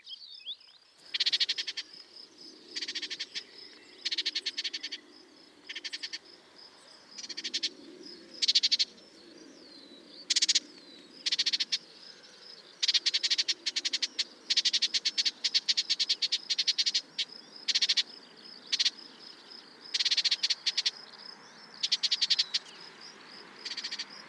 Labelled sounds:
Melodious Warbler (Hippolais polyglotta)